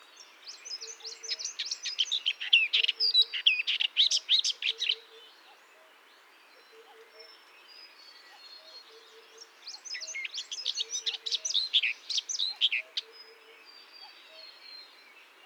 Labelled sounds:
Blunt-winged Warbler (Acrocephalus concinens)
- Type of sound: call, song
- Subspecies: concinens
- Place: Hu Ping Shan NNR, Hunan province, China
- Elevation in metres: 1575
- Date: 2017-06-05 15:00